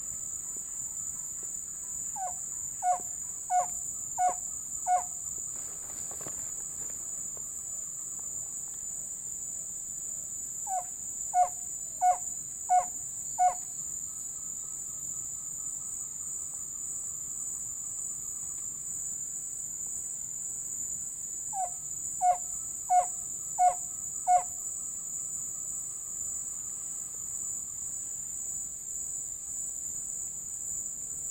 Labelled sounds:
White-lored Antpitta (Hylopezus fulviventris)
- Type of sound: song
- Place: Sani Lodge, rio Napo, Sucumbios, Orellana, Ecuador
- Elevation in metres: 220
- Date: 2011-04-21 16:23
- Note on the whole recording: After playback. Distance to mic. 3m, bird seen. Singing 1m above ground